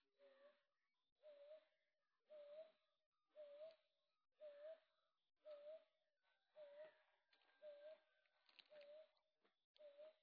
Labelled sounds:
Brown Hawk-Owl (Ninox scutulata)
- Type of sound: call